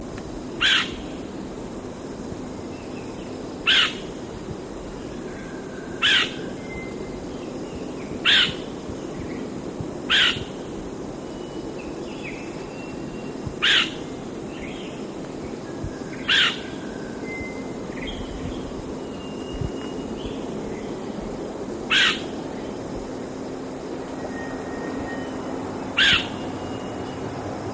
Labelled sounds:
Long-billed Honeyeater (Melilestes megarhynchus)
- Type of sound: song
- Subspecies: megarhynchus
- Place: Mile 50, Freeport, Papua, Indonesia
- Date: 2002-04-10 06:25